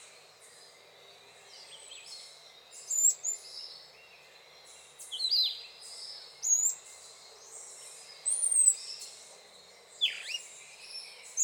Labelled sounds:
Scaly-breasted Thrasher (Allenia fusca)